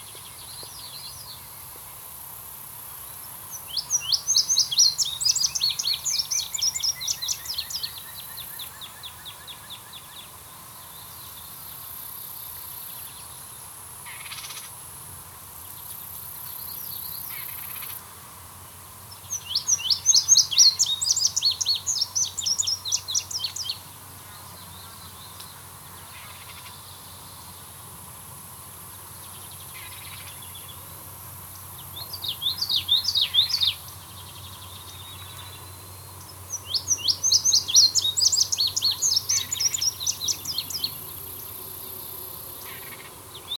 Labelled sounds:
Indigo Bunting (Passerina cyanea)
- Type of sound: song